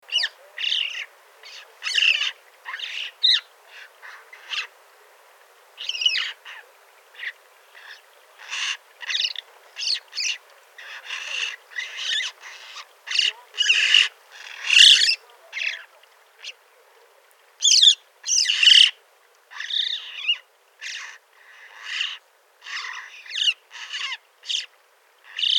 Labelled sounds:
Alpine Chough (Pyrrhocorax graculus)
- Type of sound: song
- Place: Les Contamines-Montjoie, Haute-Savoie, Rhone-Alpes, France
- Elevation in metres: 2500
- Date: 2008-08-14 11:30
- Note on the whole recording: The bird was on the ground